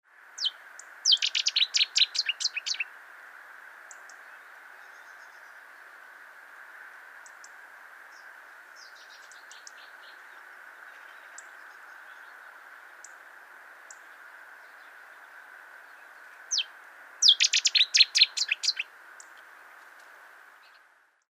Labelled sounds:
Cetti's Warbler (Cettia cetti)
- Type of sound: song
- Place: Rainham Marshes RSPB, Greater London, England, United Kingdom
- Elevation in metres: 0
- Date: 2022-11-19 09:49